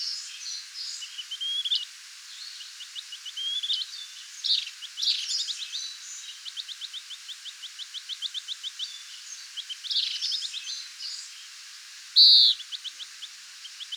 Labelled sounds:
Western Wood Pewee (Contopus sordidulus)
- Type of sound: song, subsong
- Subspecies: sordidulus
- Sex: female, male
- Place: San Pablo Etla, San Pablo Etla, Oaxaca, Mexico
- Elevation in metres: 1700
- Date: 2021-06-18 08:00
- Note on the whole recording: wildtronics mono amplified Tascam Dr05 It seems that the lower song is produce by a female in copulation position, and the male do the low picth trille